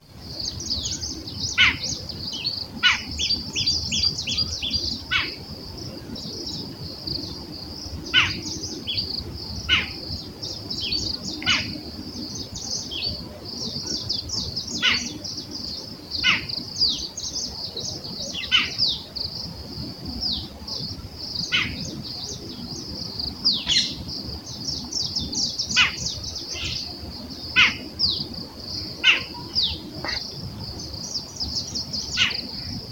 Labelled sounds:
Jungle Babbler (Argya striata)
- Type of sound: call
- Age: adult
- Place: Chauma Farah, Mathura, Uttar Pradesh, India
- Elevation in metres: 170
- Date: 2021-10-22 08:00